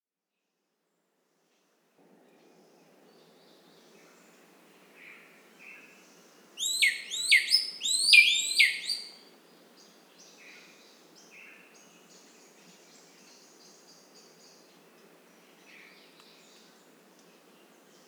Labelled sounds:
Cinnamon-vented Piha (Lipaugus lanioides)
- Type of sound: song
- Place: Mata de Dr. Mauro, Brazil
- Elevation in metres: 950
- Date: 2023-08-30 15:09